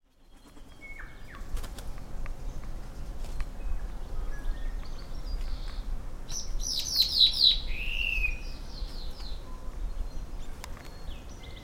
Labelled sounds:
Whitehead (Mohoua albicilla)
- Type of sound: song
- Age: adult
- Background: Tui (Prosthemadera novaeseelandiae)
- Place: Tawharanui Regional Park, Auckland, New Zealand
- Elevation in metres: 20
- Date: 2020-11-16 12:00
- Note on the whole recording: Whitehead is the North Island counterpart of the Yellowhead, found only in the South Island. The song of the two species are different